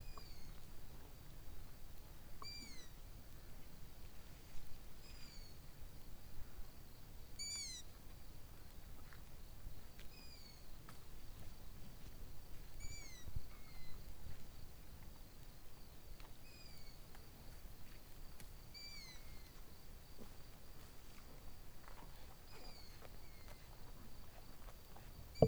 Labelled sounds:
Long-eared Owl (Asio otus)
- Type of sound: begging call, hatchling or nestling
- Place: Basalto - Clube de Campo, São Bartolomeu de Regatos, Portugal
- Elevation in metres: 140
- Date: 2023-07-10 23:42